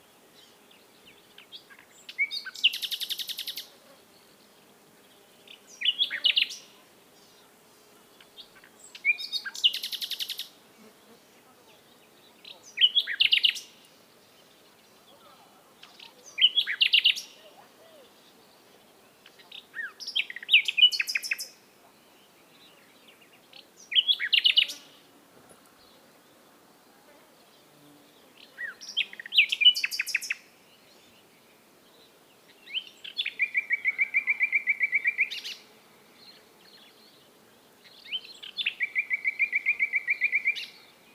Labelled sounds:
Common Nightingale (Luscinia megarhynchos)
- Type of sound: song